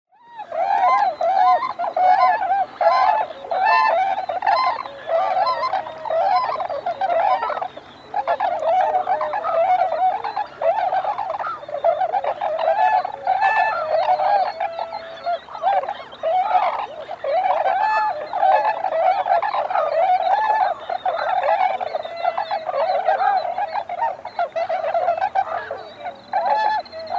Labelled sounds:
Tundra Swan (Cygnus columbianus)
- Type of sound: call
- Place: Ferndale Bottoms, Ferndale, Humboldt County, California, United States
- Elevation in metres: 10
- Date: 2017-01-27 17:15